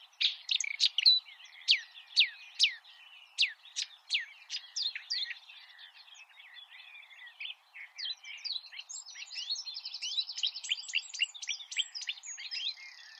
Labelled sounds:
Marsh Warbler (Acrocephalus palustris)
- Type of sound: song